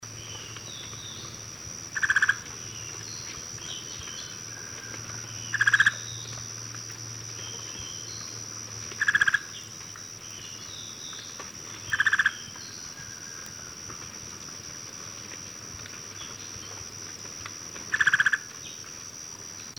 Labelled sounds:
Bay Wren (Cantorchilus nigricapillus)
- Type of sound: call, song
- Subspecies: nigricapillus
- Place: El Oro: Reserva Buenaventura 9 km WNW Piñas, Ecuador
- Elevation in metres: 900
- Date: 1991-01-31 07:00